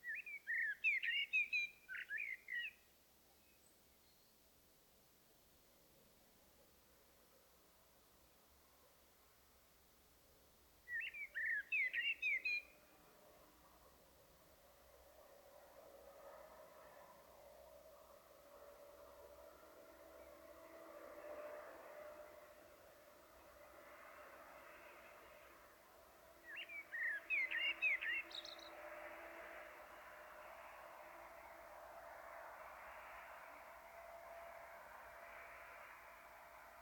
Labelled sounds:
Common Blackbird (Turdus merula)
- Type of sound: song